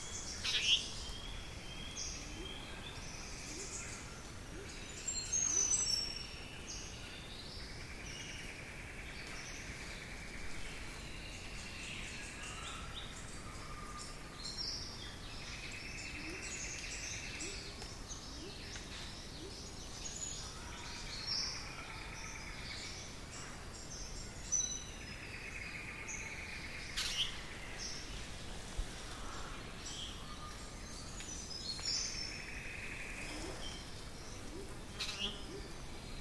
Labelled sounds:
Pied Monarch (Arses kaupi)
- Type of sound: call
- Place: Lake Eacham, Tablelands Regional, Queensland, Australia
- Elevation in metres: 750
- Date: 2020-02-29 10:00
- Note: No moification. The bird flew from tree to tree, foraging. Calls at 1, 27 and 35 seconds